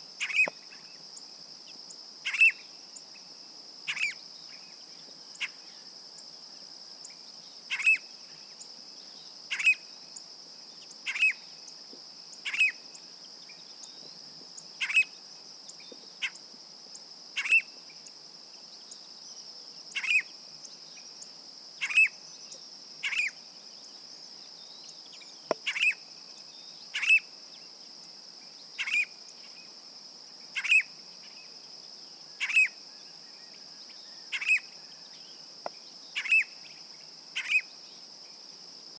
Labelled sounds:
Yellow-rumped Marshbird (Pseudoleistes guirahuro)
- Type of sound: alarm call